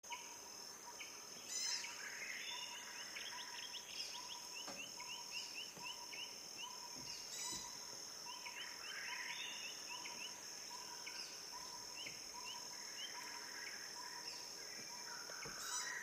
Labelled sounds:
Grey-backed Camaroptera (Camaroptera brevicaudata)
- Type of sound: call, song
- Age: adult
- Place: Serra Vamba, Quitexe, Uíge Province, Angola
- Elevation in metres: 850
- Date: 2019-09-29 11:00
- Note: I am interested in the high-pitched calls in the foreground, the melodious chatterer and the squeaker. Thanks! unaltered recording in selectively logged primary rainforest